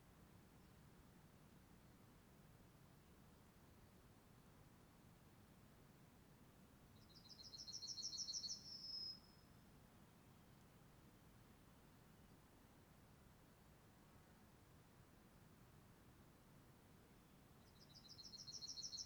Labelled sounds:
Yellowhammer (Emberiza citrinella)
- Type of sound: song